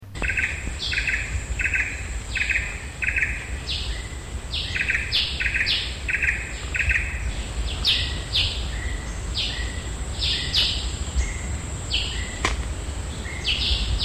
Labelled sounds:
Blue-eared Barbet (Psilopogon duvaucelii)
- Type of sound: call, song
- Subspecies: duvaucelii
- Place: Borneo Rainforest Lodge, Danum Valley, Sabah, Borneo, Malaysia
- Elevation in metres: 150
- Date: 1996-12-24 09:30